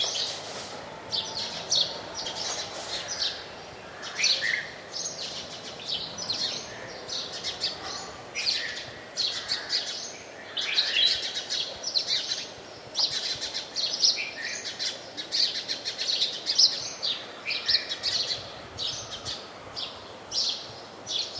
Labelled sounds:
House Sparrow (Passer domesticus)
- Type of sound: call
- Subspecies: indicus
- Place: Kothrud, Pune, Maharashtra, India
- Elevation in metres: 600
- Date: 2011-01-18 07:01